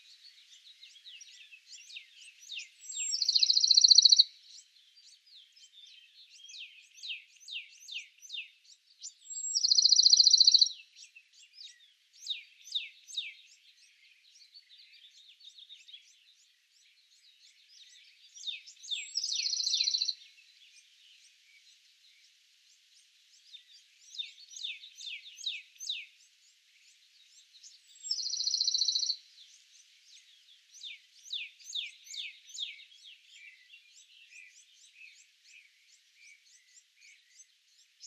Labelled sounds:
Bewick's Wren (Thryomanes bewickii)
- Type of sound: song